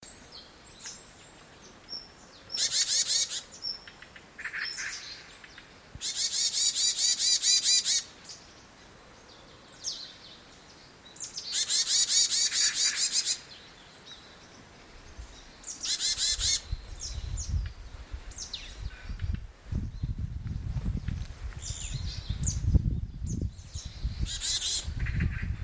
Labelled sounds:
Varied Tit (Sittiparus varius)
- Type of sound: call
- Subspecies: varius
- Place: Pohang-si, Gyeongsangbuk-do, South Korea
- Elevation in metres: 120
- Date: 2014-10-19 09:30